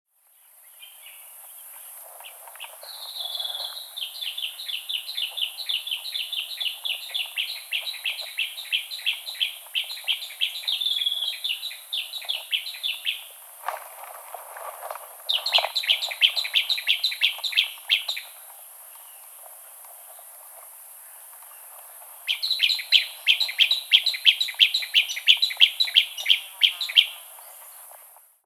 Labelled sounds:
Grey Apalis (Apalis cinerea)
- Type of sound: song
- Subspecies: cinerea
- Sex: female, male
- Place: Gwassi Hills, Kenya
- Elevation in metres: 2100
- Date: 2015-10-29 11:30